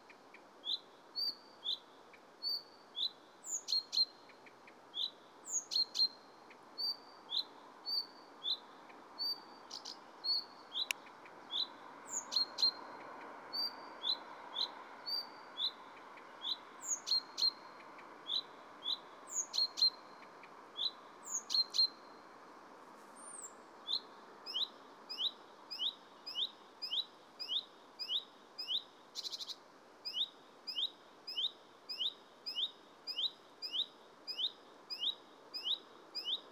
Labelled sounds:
Blyth's Reed Warbler (Acrocephalus dumetorum)
- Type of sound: song